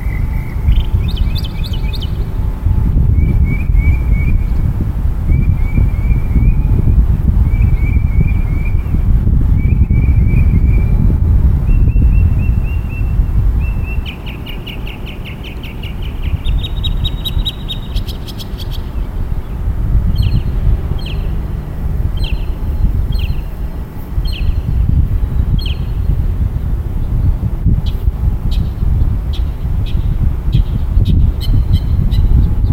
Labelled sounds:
Northern Mockingbird (Mimus polyglottos)
- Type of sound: song